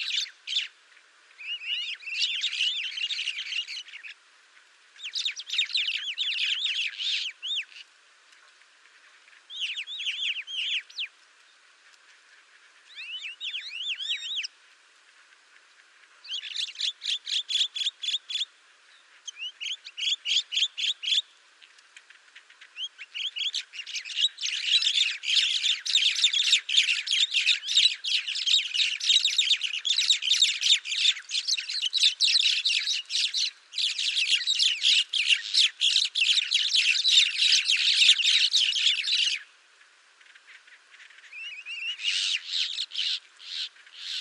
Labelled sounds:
Collared Myna (Acridotheres albocinctus)